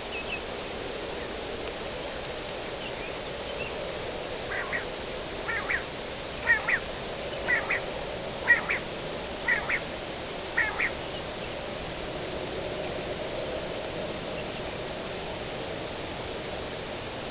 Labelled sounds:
Common Quail (Coturnix coturnix)
- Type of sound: song